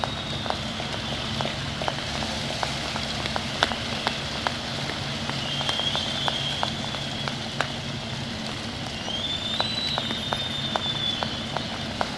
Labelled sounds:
Laysan Albatross (Phoebastria immutabilis)